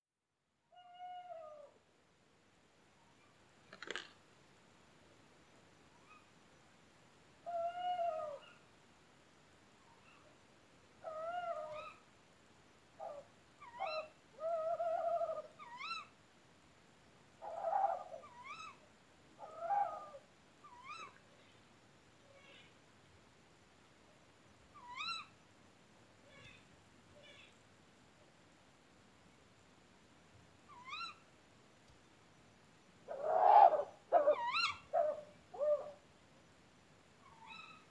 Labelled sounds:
Tawny Owl (Strix aluco)
- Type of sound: call
- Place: Saint-Arailles, Gers, Occitanie, France
- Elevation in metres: 170
- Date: 2022-01-23 23:00
- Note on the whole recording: Annual territory dispute. Athene Noctua and Strix Aluco